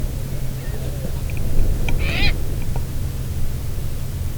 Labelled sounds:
Caspian Tern (Hydroprogne caspia)
- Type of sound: call, flight call
- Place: Salina, Sinaloa, Mexico
- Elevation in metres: 0
- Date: 2020-06-29 06:30
- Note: Mic. parabólico MA1Len 13" en Tascam DR40-X